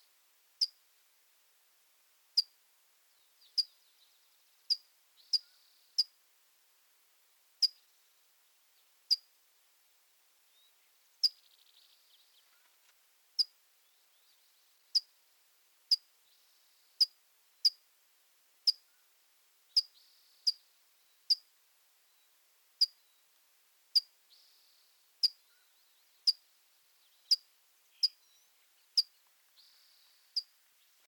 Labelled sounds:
California Towhee (Melozone crissalis)
- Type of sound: call